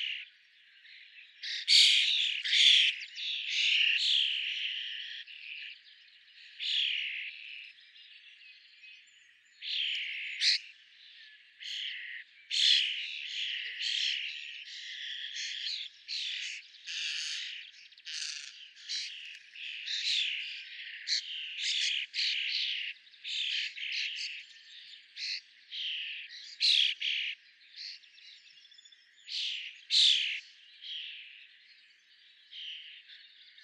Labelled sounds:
Common Starling (Sturnus vulgaris)
- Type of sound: call